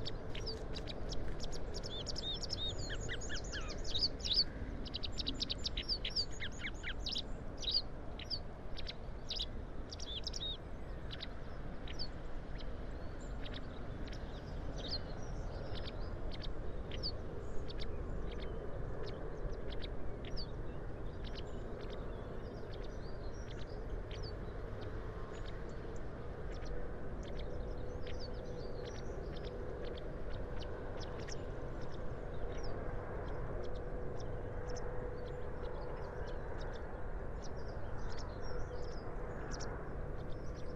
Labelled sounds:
White Wagtail (Motacilla alba)
- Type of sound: Appeasement display